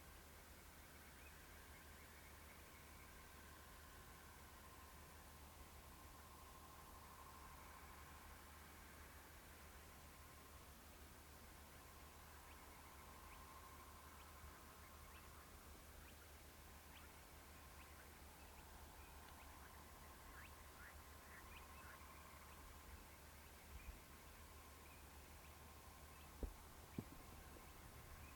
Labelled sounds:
Spotted Crake (Porzana porzana)
- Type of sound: song